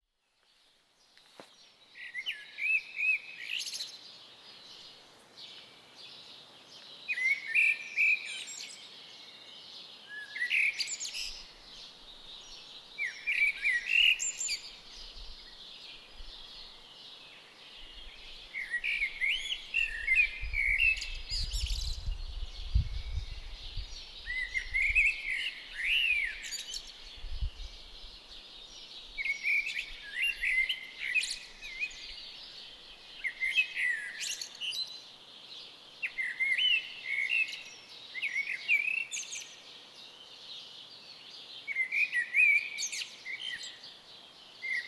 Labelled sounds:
Common Blackbird (Turdus merula)
- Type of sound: song
- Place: Arrondissement de Chalon-sur-Saône (near Chalon-sur-Saône), Saône-et-Loire, Bourgogne-Franche-Comté, France
- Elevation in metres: 180
- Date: 2022-05-08 10:00